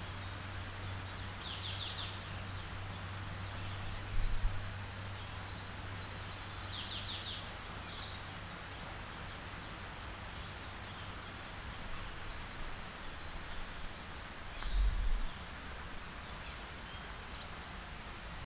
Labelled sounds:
Orange-billed Sparrow (Arremon aurantiirostris)
- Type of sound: song